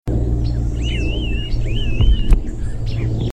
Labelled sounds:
Rufous-browed Peppershrike (Cyclarhis gujanensis)
- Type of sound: call?
- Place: towards Imazita, Amazonas, Peru
- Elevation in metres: 200
- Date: 2006-09-18 13:00
- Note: Id by Sjoerd Mayer!